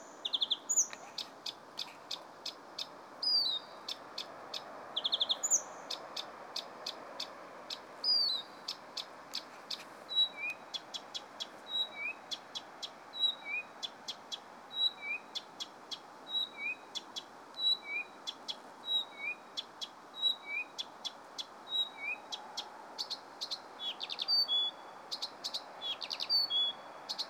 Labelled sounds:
Blyth's Reed Warbler (Acrocephalus dumetorum)
- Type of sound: song